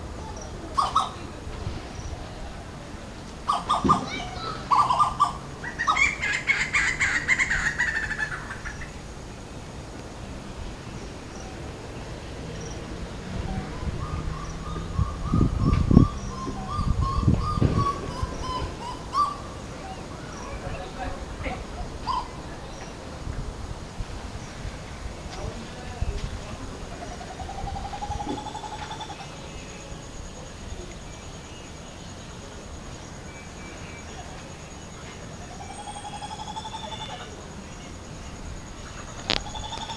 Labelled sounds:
Western Plantain-eater (Crinifer piscator)
- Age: adult
- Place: University Campus, Maiduguri, Borno, Nigeria
- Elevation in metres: 340
- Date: 2020-08-07 16:30
- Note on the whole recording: Some of the sound was during fight. Two individuals landing on thick old neem tree in residential area